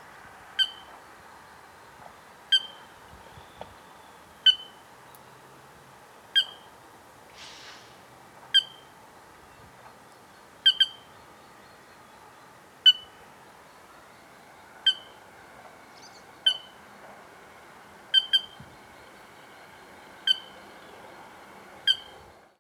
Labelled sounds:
Sora (Porzana carolina)
- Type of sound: call